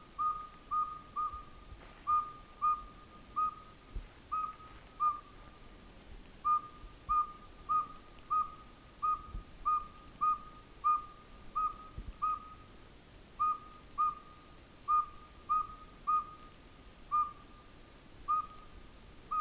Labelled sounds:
Northern Saw-whet Owl (Aegolius acadicus)
- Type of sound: song